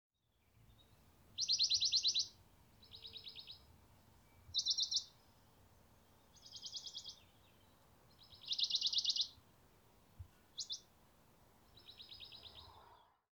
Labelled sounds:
Western Bonelli's Warbler (Phylloscopus bonelli)
- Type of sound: song
- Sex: male
- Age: adult
- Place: Cima Scalone, Provincia dell'Aquila, Abruzzo, Italy
- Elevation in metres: 1300
- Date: 2022-06-24 08:30